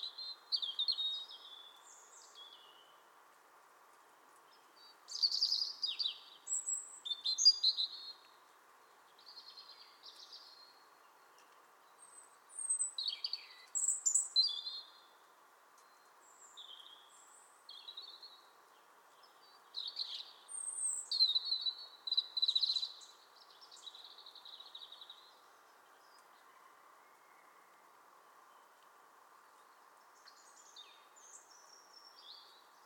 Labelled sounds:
European Robin (Erithacus rubecula)
- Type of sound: song